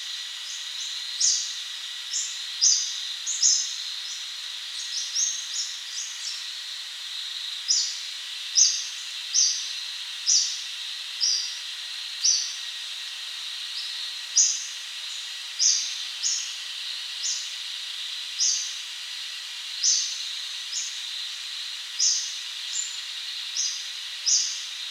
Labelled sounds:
Hume's Leaf Warbler (Phylloscopus humei)
- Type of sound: call